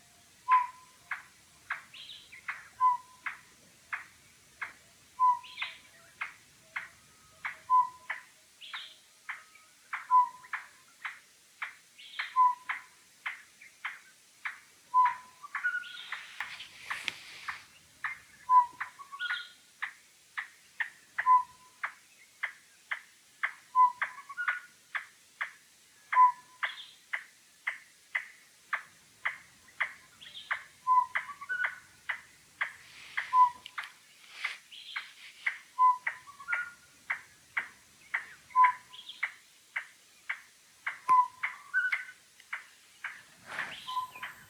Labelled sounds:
Eastern Nicator (Nicator gularis)
- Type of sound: call